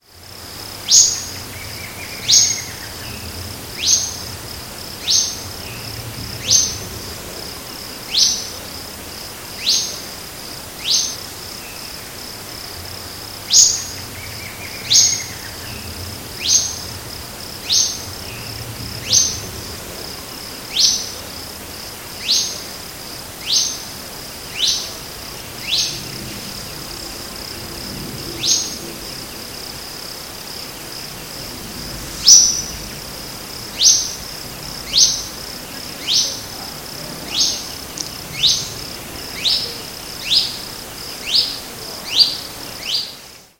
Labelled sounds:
Olivaceous Woodcreeper (Sittasomus griseicapillus)
- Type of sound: song
- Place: Serra da Cantareira State Park. São Paulo, Brazil
- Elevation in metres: 800
- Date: 2014-01-19 09:00